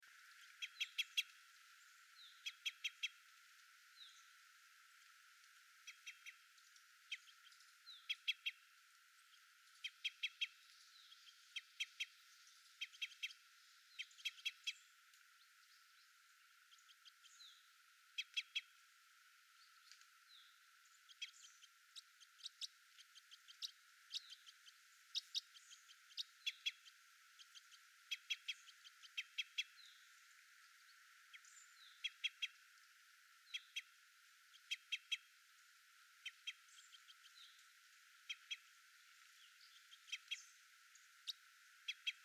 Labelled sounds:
Red Crossbill (Loxia curvirostra)
- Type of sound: call
- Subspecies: stricklandi
- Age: adult
- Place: Cañada de León, Santa Catarina Ixtepeji, Oaxaca, Mexico
- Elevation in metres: 2900
- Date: 2021-12-20 12:00